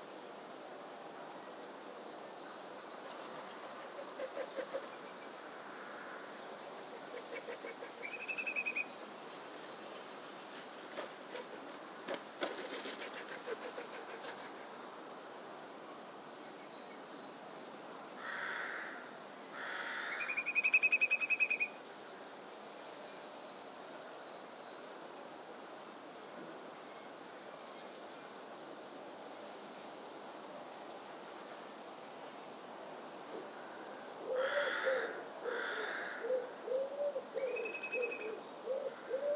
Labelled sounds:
Eurasian Whimbrel (Numenius phaeopus)